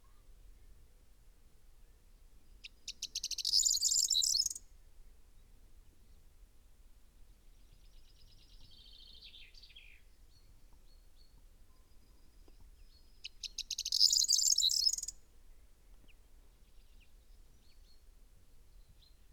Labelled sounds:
Corn Bunting (Emberiza calandra)
- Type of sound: song
- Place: Ryedale District (near Helperthorpe), North Yorkshire, England, United Kingdom
- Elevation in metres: 90
- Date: 2015-05-15 05:37